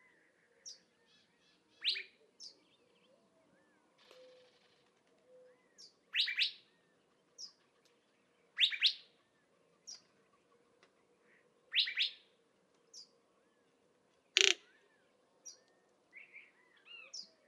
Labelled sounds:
Greater Roadrunner (Geococcyx californianus)
- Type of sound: bill rattle